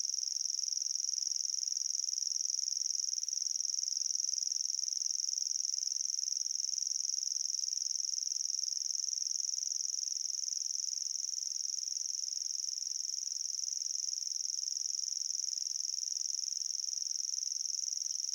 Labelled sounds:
Common Grasshopper Warbler (Locustella naevia)
- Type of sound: song